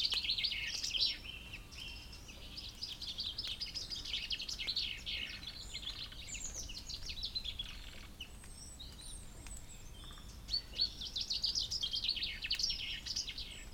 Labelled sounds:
Common Chaffinch (Fringilla coelebs)